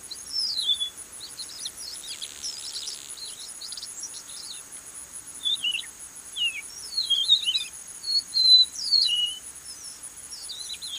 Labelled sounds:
Eastern Meadowlark (Sturnella magna)
- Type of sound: song